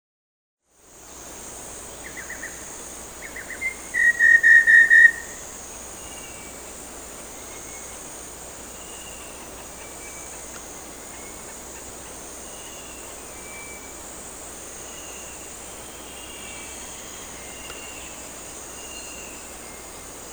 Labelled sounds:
White-rumped Robin (Peneothello bimaculata)
- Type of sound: song
- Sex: male
- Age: adult
- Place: Ok Menga, North Fly, Western Province, Papua New Guinea
- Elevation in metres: 380
- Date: 1993-10-10 08:00